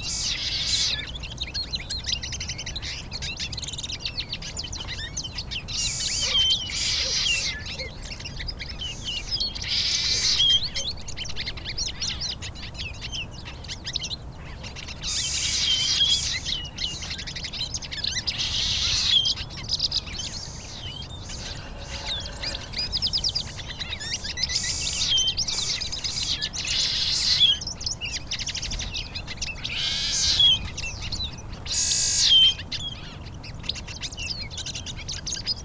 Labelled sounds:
Mourning Sierra Finch (Rhopospina fruticeti)
- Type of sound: song